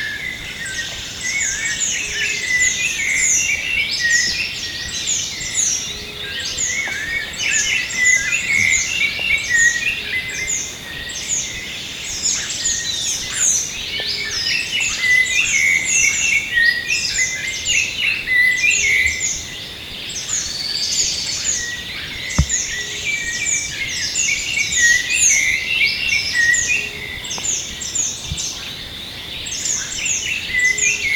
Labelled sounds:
Rufous-bellied Thrush (Turdus rufiventris)
- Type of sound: song